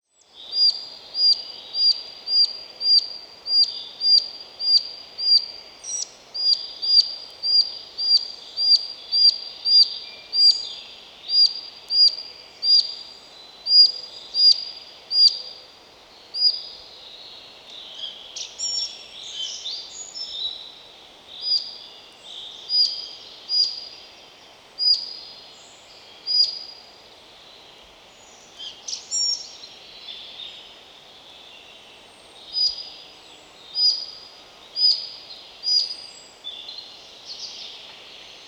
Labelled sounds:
Collared Flycatcher (Ficedula albicollis)
- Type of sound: call
- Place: Pidhirne, Irshavs'kyi district, Zakarpattia Oblast, Ukraine
- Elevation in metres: 850
- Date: 2023-05-07 16:55
- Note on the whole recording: High-pass filtered. sd702 + pro mini parabolic + pip